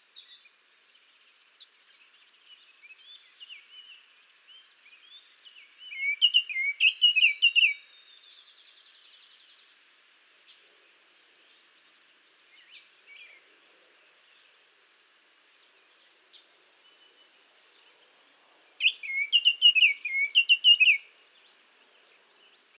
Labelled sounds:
Baltimore Oriole (Icterus galbula)
- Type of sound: song